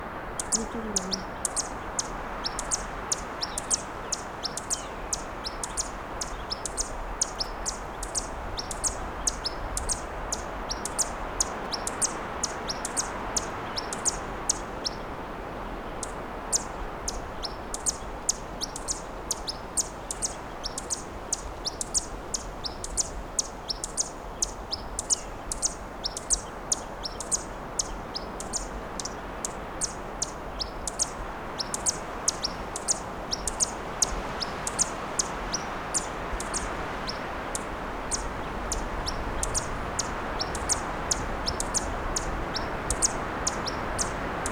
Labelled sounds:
Mexican Violetear (Colibri thalassinus)
- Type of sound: call
- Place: Parque las maravillas, Ciudad de México, Mexico
- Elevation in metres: 3000
- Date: 2020-01-02 07:00